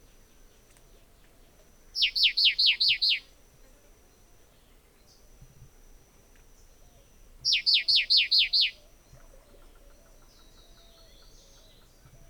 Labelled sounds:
Mangrove Vireo (Vireo pallens)
- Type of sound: call